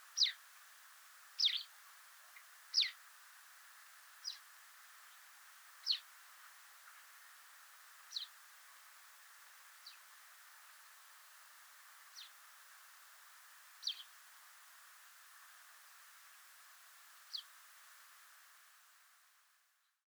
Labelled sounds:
Tawny Pipit (Anthus campestris)
- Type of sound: flight call